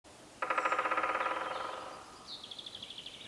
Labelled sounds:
White-backed Woodpecker (Dendrocopos leucotos)
- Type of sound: drumming
- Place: Matsalu National Park, Ridala Parish, Lääne County, Estonia
- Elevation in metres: 10
- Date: 2014-04-03 10:00
- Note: Drumming at a nestsite